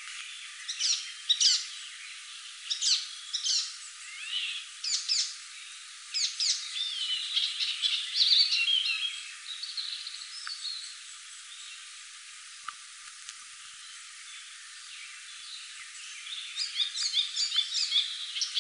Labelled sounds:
Icterine Warbler (Hippolais icterina)